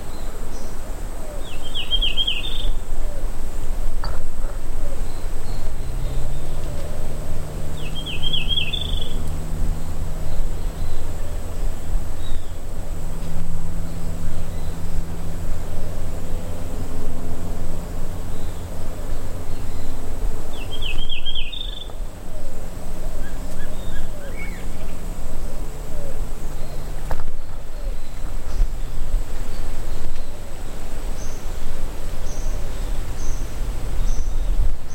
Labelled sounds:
Ashy-headed Greenlet (Hylophilus pectoralis)
- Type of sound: song